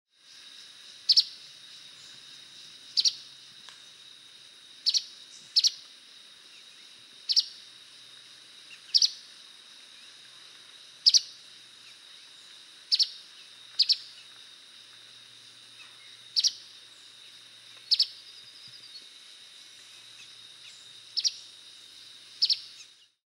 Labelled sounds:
Streaked Spiderhunter (Arachnothera magna)
- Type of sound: call
- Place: Telecom loop. Fraser's Hill (Bukit Fraser), Pahang, Malaysia
- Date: 2014-05-25 09:00